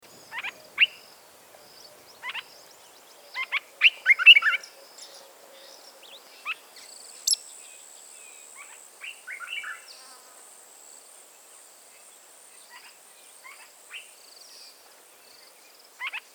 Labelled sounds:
Dark-capped Bulbul (Pycnonotus tricolor)
- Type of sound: song
- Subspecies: layardi
- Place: Mkhuze Game Reserve, Kwazulu-Natal, South Africa
- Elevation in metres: 120
- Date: 2019-11-06 09:44